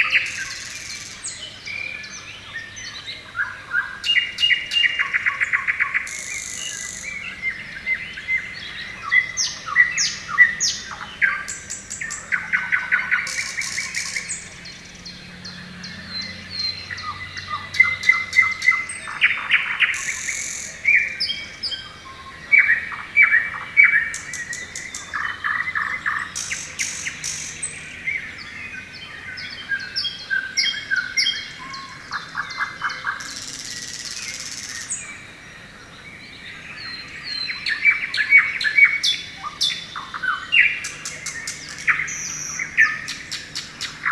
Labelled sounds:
Thrush Nightingale (Luscinia luscinia)
- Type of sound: song